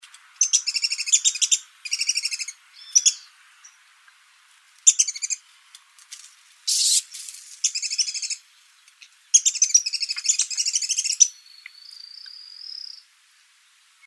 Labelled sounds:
Chestnut Piculet (Picumnus cinnamomeus)
- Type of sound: call
- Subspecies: cinnamomeus
- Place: Los Flamencos, Guajira, Colombia
- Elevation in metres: 0
- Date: 2013-03-13